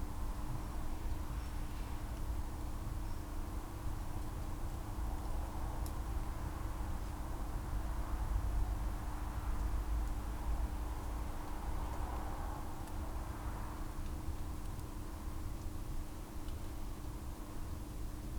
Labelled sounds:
Tawny Owl (Strix aluco)
- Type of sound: call